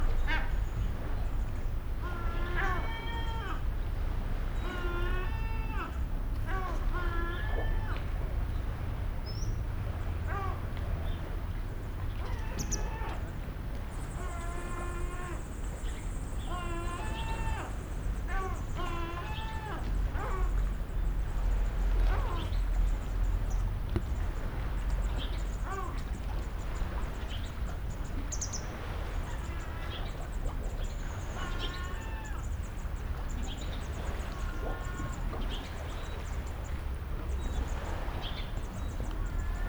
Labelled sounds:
Grey Wagtail (Motacilla cinerea)
- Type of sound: alarm call, begging call, call
- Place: Cassone (near Malcesine), Provincia di Verona, Veneto, Italy
- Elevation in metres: 70
- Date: 2017-04-29 12:30
- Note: Female with cue and chicks at the nest